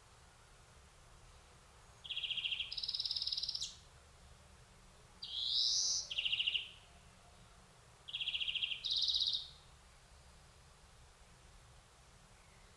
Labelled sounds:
European Greenfinch (Chloris chloris)
- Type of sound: song